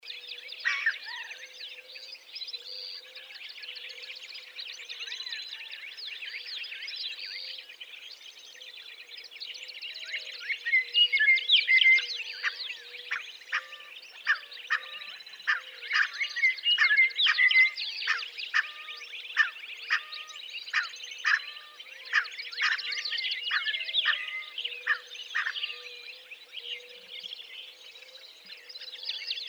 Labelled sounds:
Scaled Quail (Callipepla squamata)
- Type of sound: call, song
- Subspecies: pallida
- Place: State Line Road, Hidalgo County, New Mexico, United States
- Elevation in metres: 1200
- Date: 2015-06-07 04:49
- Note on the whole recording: first recording of this individual; nice desert chorus which interferes some with the quail